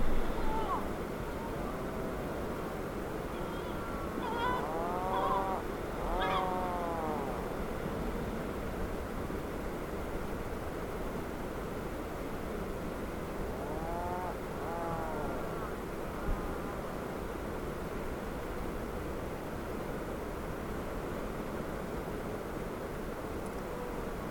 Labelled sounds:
Atlantic Puffin (Fratercula arctica)
- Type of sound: call